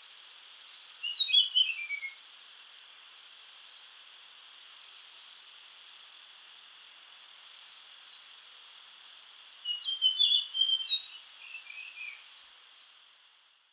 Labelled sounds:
Hainan Blue Flycatcher (Cyornis hainanus)
- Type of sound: song